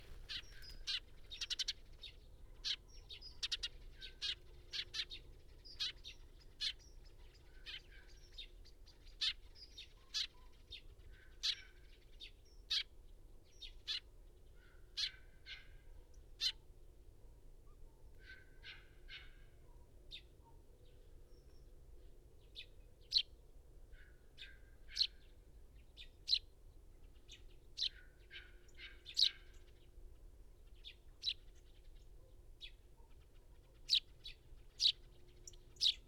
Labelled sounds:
Eurasian Tree Sparrow (Passer montanus)
- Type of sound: call
- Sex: female, male
- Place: Ryedale District (near West Lutton), North Yorkshire, England, United Kingdom
- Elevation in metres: 100
- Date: 2014-01-05 07:51